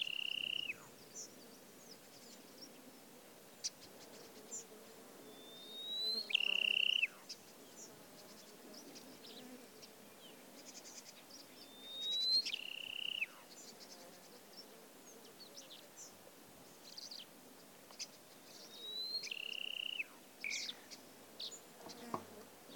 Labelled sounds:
African Rock Pipit (Anthus crenatus)
- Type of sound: song